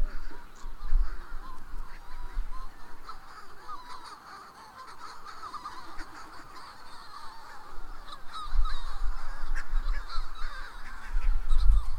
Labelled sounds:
Manx Shearwater (Puffinus puffinus)